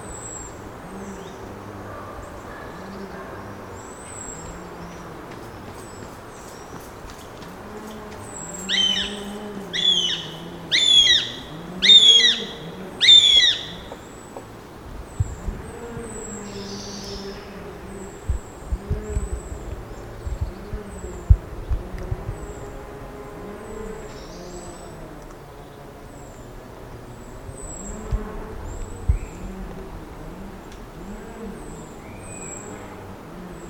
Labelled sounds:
Northern Goshawk (Accipiter gentilis)